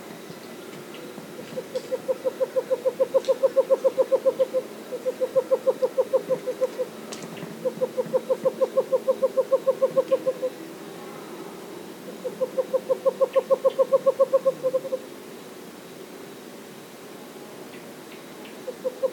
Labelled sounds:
Western Screech Owl (Megascops kennicottii)